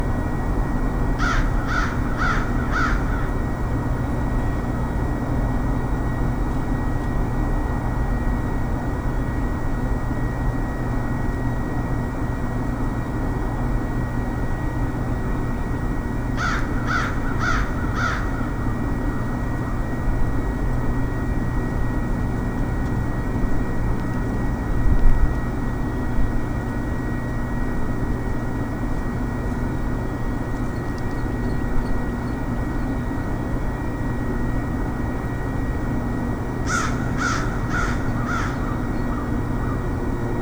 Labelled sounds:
American Crow (Corvus brachyrhynchos)
- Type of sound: call
- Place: Ottawa, Ottawa Division, Ontario, Canada
- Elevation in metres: 80
- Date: 2018-03-24 06:30